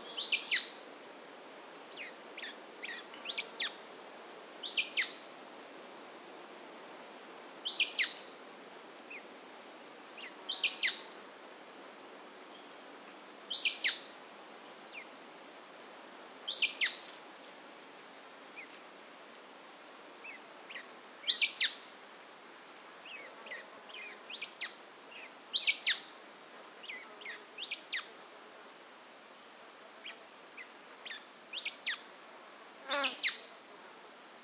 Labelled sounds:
Sulphur-bellied Flycatcher (Myiodynastes luteiventris)
- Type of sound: call